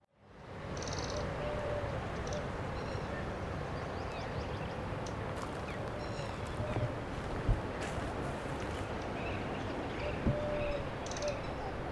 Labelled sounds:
Red-breasted Flycatcher (Ficedula parva)
- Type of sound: call
- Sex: male
- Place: Mushreef Palace Gardens, United Arab Emirates
- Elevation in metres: 10
- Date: 2020-04-29 08:00
- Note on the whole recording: Migrant male calling in response to playback (of Taiga and Red-breasted Flycatcher) in understory of shady woodland